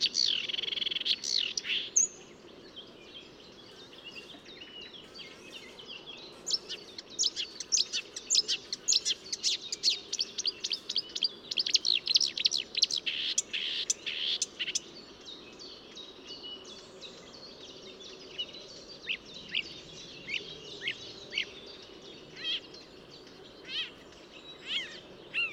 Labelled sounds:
Marsh Warbler (Acrocephalus palustris)
- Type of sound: song